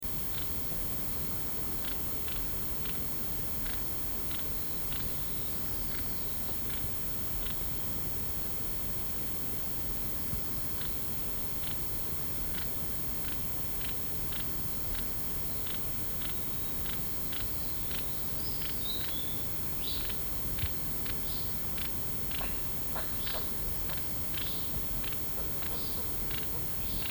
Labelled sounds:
Sumatran Wren-Babbler (Napothera albostriata)
- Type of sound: call
- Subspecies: albostriatus
- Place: Sumatra, Gunung Kerinci, Indonesia
- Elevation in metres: 1800